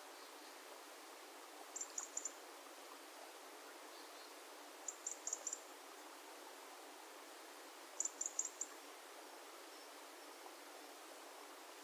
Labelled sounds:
Marsh Tit (Poecile palustris)
- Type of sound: call